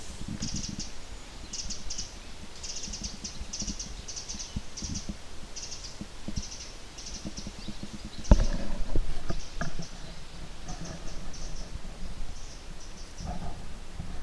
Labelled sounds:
Eurasian Wren (Troglodytes troglodytes)
- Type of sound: call
- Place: Great Britain, Hertfordshire, England, United Kingdom
- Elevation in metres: 160
- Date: 2021-01-09 10:45